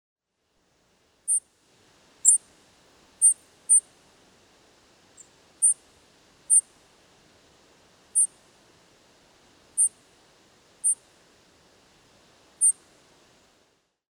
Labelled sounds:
Dark-sided Flycatcher (Muscicapa sibirica)
- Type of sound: call
- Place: Lidder Valley, Aru to Lidderwat, Jammu and Kashmir, India
- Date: 2019-06-21 6:38